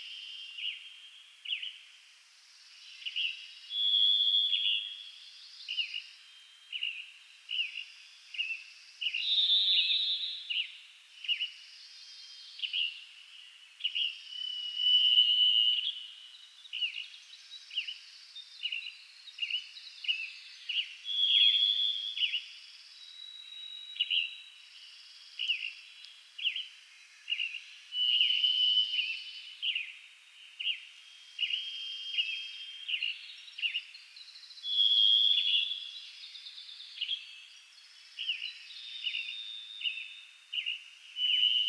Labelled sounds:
Western Tanager (Piranga ludoviciana)
- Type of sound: song